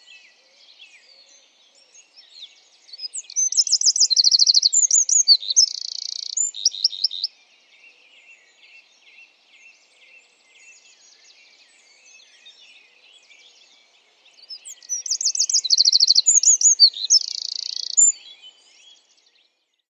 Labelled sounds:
Eurasian Wren (Troglodytes troglodytes)
- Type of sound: song